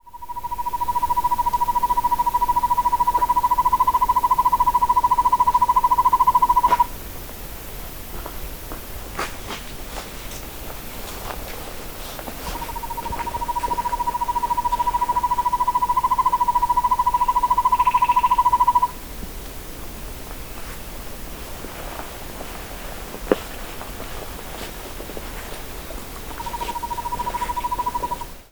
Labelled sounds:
Buff-fronted Owl (Aegolius harrisii)
- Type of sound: song
- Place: Chamicero del Perijá Proaves Reserve, Cesar, Colombia
- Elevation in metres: 2600
- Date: 2024-03-09 20:30
- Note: respond to playback from a song recorded in Jujuy, Argentina. pitch black night with no moon